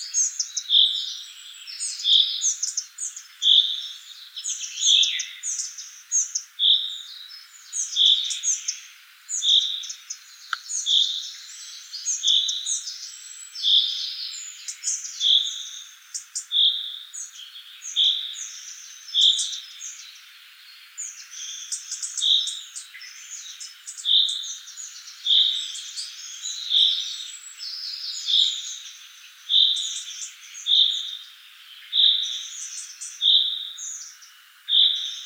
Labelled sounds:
Spotted Flycatcher (Muscicapa striata)